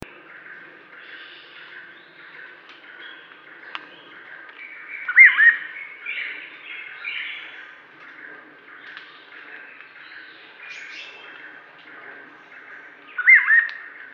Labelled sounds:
Bar-bellied Pitta (Hydrornis elliotii)
- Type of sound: song
- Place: Cát Tiên National Park, Tân Phú, Dong Nai, Vietnam
- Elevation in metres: 140
- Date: 2017-02-03 08:37